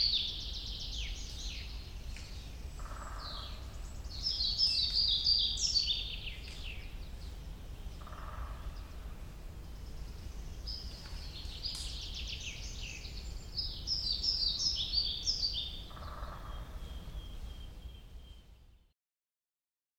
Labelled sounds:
European Pied Flycatcher (Ficedula hypoleuca)
- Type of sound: song